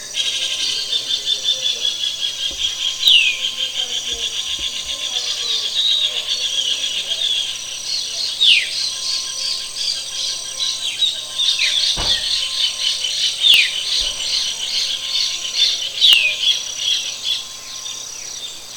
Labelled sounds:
Rufous Hornero (Furnarius rufus)
- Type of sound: duet, song
- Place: Pousada o Pantaneiro, Transpantaneira Hwy., Mato Grosso, Brazil
- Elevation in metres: 110
- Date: 1993-11-18